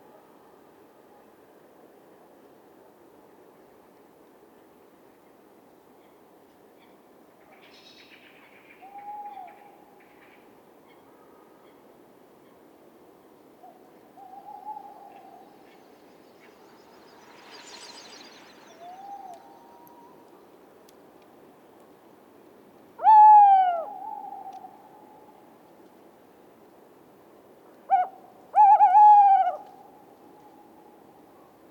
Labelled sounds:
Tawny Owl (Strix aluco)